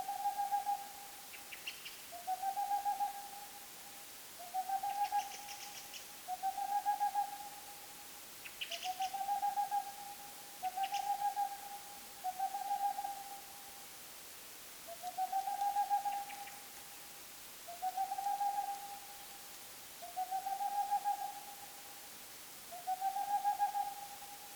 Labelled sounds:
Boreal Owl (Aegolius funereus)